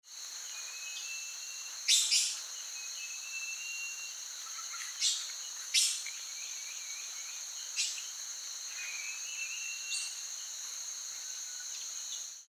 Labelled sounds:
Crested Malimbe (Malimbus malimbicus)
- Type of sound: call, flight call
- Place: Kirimia, Semuliki National Park, Bundibugyo, Western Region, Uganda
- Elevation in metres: 700
- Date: 2015-03-09 08:47